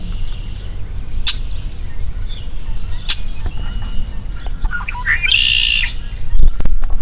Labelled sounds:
Red-winged Blackbird (Agelaius phoeniceus)
- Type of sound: call, song
- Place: 1 (near Shreveport), Caddo Parish, Louisiana, United States
- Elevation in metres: 60
- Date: 2015-03-20 09:31
- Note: Fol xc253895